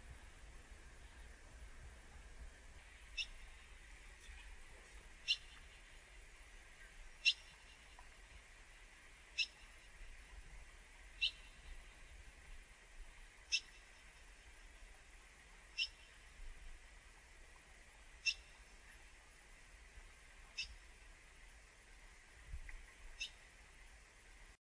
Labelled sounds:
Ultramarine Grosbeak (Cyanoloxia brissonii)
- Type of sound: song